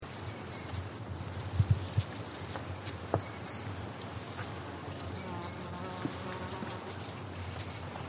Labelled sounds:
Fawn-breasted Tanager (Pipraeidea melanonota)
- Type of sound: song
- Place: Southwestern slope of Cerro Campamentito, Chuquisaca, Bolivia
- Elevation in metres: 2700
- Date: 1992-03-24
- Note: Certainty: 99%. The singing bird was not seen, but the species was around